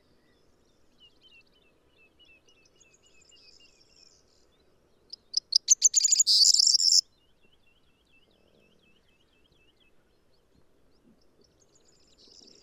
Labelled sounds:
Corn Bunting (Emberiza calandra)
- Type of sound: song